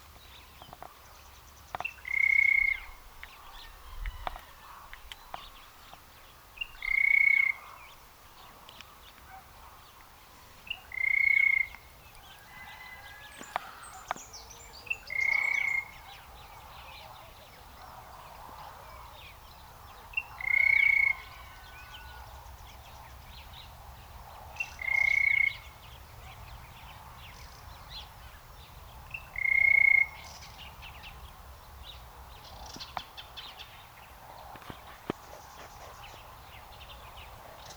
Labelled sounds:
Brubru (Nilaus afer)
- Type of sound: call